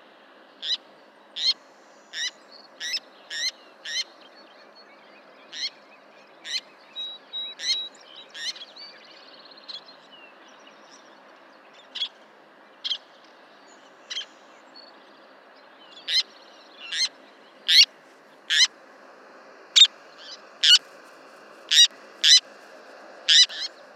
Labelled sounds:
Least Tern (Sternula antillarum)